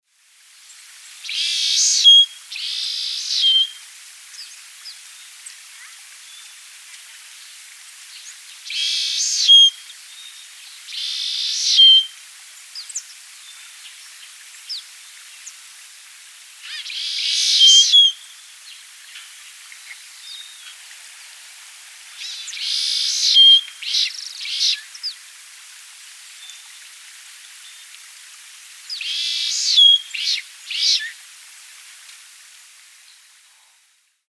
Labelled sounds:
Mourning Sierra Finch (Phrygilus fruticeti)
- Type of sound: song
- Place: Putre, I Region, Chile
- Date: 2002-11-03